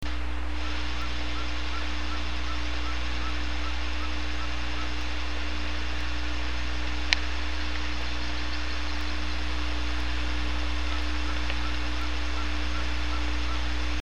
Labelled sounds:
Ferruginous Pygmy Owl (Glaucidium brasilianum)
- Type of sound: song
- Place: Praia do Gamela, Sirinhaém, Pernambuco, Brazil
- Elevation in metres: 0
- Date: 2003-11-07 8:00